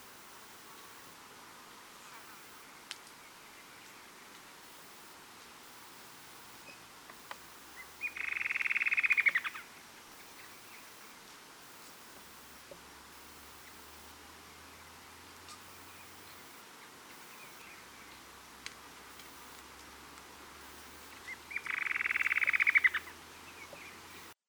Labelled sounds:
Black-capped Antwren (Herpsilochmus atricapillus)